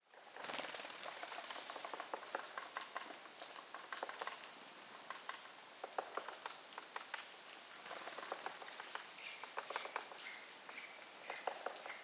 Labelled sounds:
Hawfinch (Coccothraustes coccothraustes)
- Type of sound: call
- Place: Naharkhoran trail, Gorgan, Golestan Province, Iran
- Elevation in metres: 950
- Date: 2019-11-23 10:15
- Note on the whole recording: Same bird as XC512061 recorded at the same moment with a different mic and from a different angle (this one is recorded with a shotgun mic). High-pass filtered (1000Hz, 6dB)